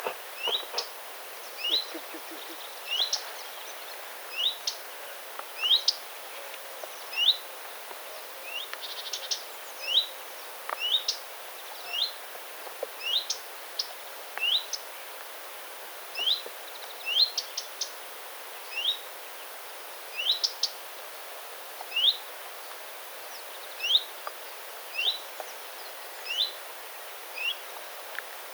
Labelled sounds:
Common Redstart (Phoenicurus phoenicurus)
- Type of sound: alarm call, call
- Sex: female
- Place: Montargil, Ponte de Sor, Portalegre District, Portugal
- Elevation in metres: 80
- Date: 2023-09-11 08:30